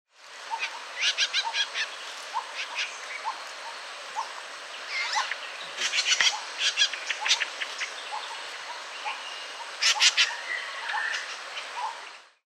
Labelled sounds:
White-bellied Drongo (Dicrurus caerulescens)